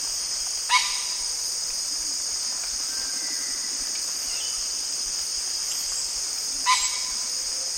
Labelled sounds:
Halmahera Paradise-crow (Lycocorax pyrrhopterus)
- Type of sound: song
- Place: Weda, Central Halmahera, North Maluku, Indonesia
- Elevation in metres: 80
- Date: 2014-09-23 16:00